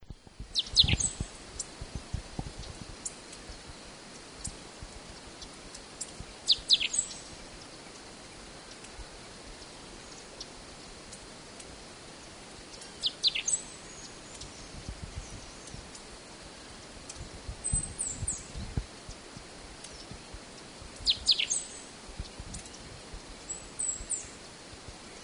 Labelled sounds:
Rusty Sparrow (Aimophila rufescens)
- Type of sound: song
- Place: Finca Ardea Alba Robles, Jinotega, Nicaragua
- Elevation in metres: 950
- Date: 2014-03-06 06:00